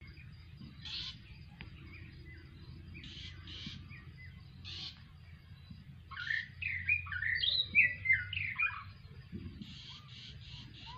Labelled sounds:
Spotted Palm Thrush (Cichladusa guttata)
- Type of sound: call, song
- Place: Mandegee farm, oloitoktok, Kenya
- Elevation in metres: 1500
- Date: 2021-02-08 19:08
- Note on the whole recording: two birds heard calling in bushes near cultivations